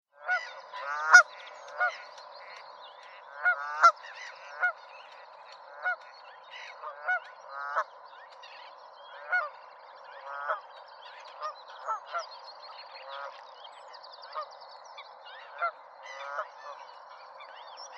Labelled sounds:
Canada Goose (Branta canadensis)